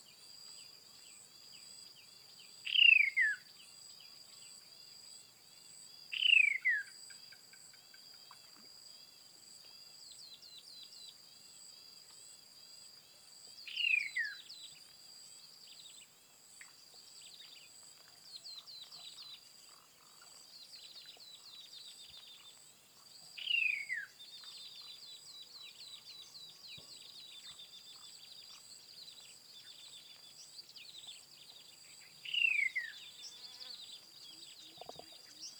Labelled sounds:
Chestnut-capped Babbler (Timalia pileata)
- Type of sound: song
- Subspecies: dictator
- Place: Kumphawapi Lake, Thailand
- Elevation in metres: 170
- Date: 2017-07-21 09:56